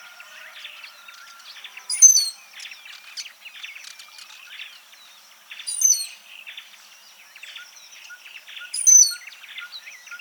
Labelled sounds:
Scaly Chatterer (Argya aylmeri)
- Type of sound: call